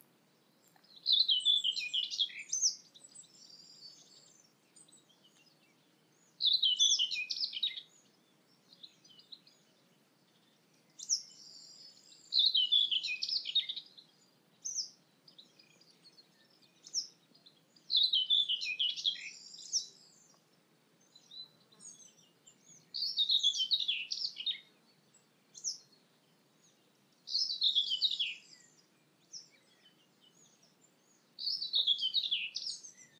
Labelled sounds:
Common Whitethroat (Curruca communis)
- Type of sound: song
- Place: Oder-Spree (near Storkow (Mark)), Brandenburg, Germany
- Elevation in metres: 40
- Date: 2021-06-17 04:48